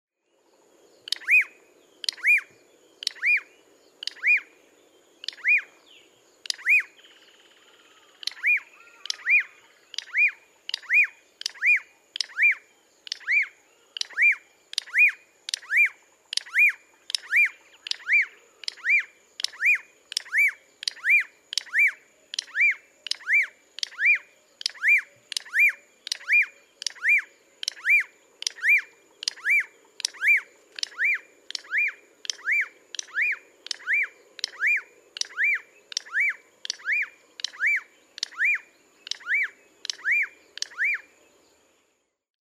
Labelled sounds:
Black-backed Puffback (Dryoscopus cubla)
- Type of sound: song
- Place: Cheetah Inn area, Hoedspruit, Limpopo, South Africa
- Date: 2013-02-12 07:00